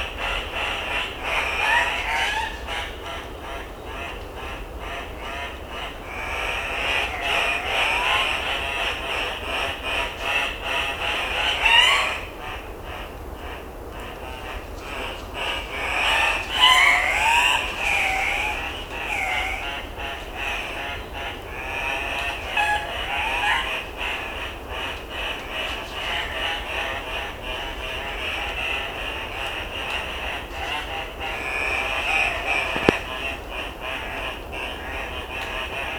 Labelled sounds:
Andean Cock-of-the-rock (Rupicola peruvianus)